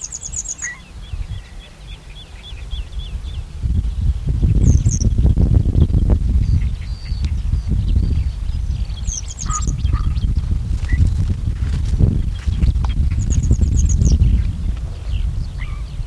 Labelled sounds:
Eastern Yellow Wagtail (Motacilla tschutschensis)
- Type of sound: song